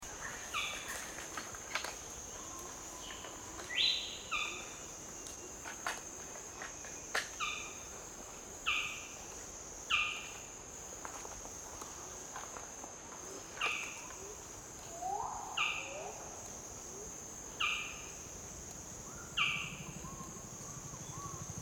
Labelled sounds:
Magnificent Bird-of-paradise (Diphyllodes magnificus)
- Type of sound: call
- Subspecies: chrysopterus
- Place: lower trail above powerstation, Tabubil, Western Province, Papua New Guinea
- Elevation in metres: 550
- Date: 1996-08-09